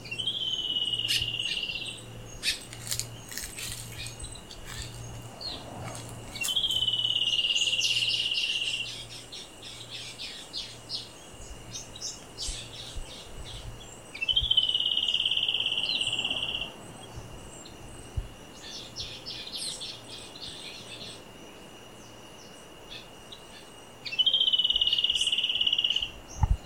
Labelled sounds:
Trilling Gnatwren (Ramphocaenus melanurus)
- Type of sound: song